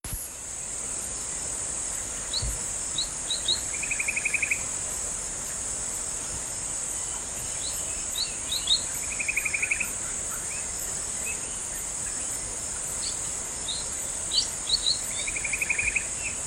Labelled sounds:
Dja River Scrub Warbler (Bradypterus grandis)
- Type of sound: song
- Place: Bakoumba, Lekoko, Haut-Ogooue, Gabon
- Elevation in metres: 550
- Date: 2021-08-14 16:36
- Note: In a sedges swamp